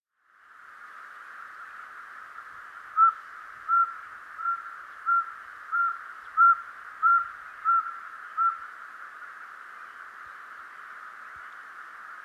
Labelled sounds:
Yungas Pygmy Owl (Glaucidium bolivianum)
- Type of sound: song
- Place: Abra Barra Negro, Amazonas, Peru
- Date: 2008-01-07 13:30
- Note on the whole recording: ID certainty 100%. (Archiv. tape 527 side A track 87 seq. A)